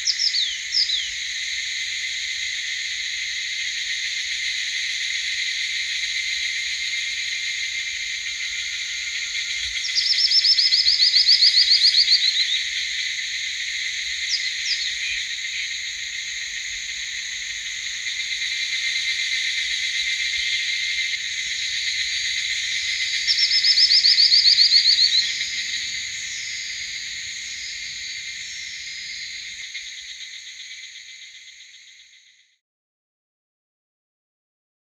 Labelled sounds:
Grey Elaenia (Myiopagis caniceps)
- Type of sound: song